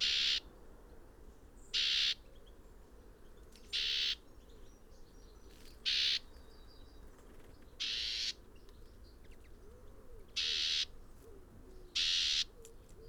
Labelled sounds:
Common Whitethroat (Curruca communis)
- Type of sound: call